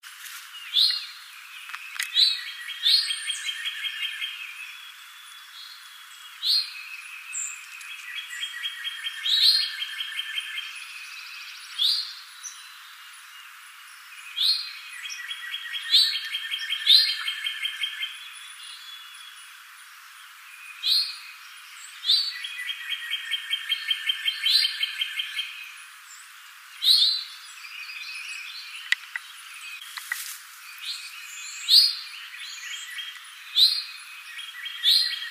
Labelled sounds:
Eastern Towhee (Pipilo erythrophthalmus)
- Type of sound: call
- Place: 1, Charlotte (near Charlotte), Mecklenburg, North Carolina, United States
- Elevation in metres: 190
- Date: 2013-04-08 09:00